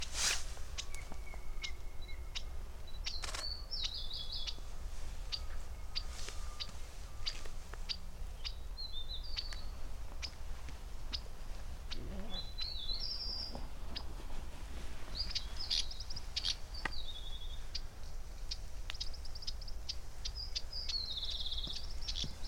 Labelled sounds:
Brown Bush Warbler (Locustella luteoventris)
- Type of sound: song
- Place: Emei Feng, Fujian, China
- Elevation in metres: 950
- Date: 2017-04-28 08:30
- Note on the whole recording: One bird calling, then singing (same individual as in foreground of XC379317 and in XC379319 and XC379320)